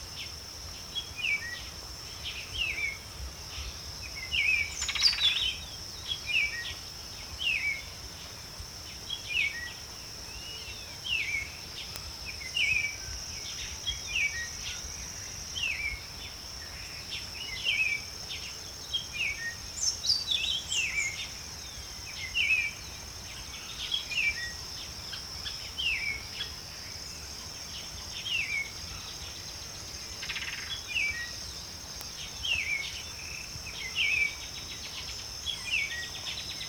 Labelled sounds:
Buff-throated Saltator (Saltator maximus)
- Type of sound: song